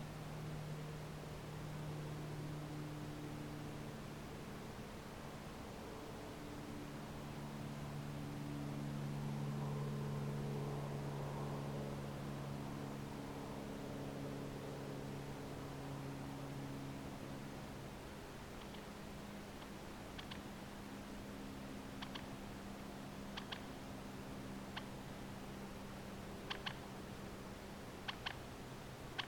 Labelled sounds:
Common Moorhen (Gallinula chloropus)
- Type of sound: nocturnal flight call